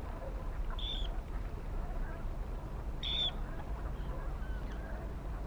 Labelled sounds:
Dunlin (Calidris alpina)
- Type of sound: flight call
- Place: Observatoire ornithologique (near Hillion), Côtes-d'Armor, Bretagne, France
- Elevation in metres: 0
- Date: 2024-01-10 16:00
- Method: in the hand